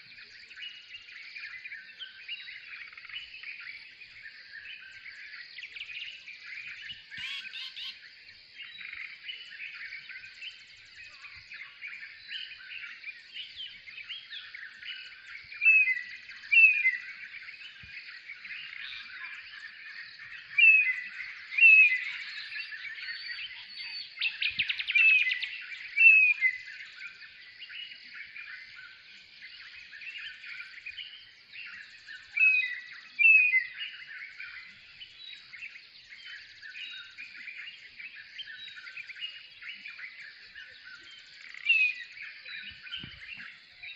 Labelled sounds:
Spotted Palm Thrush (Cichladusa guttata)
- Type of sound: song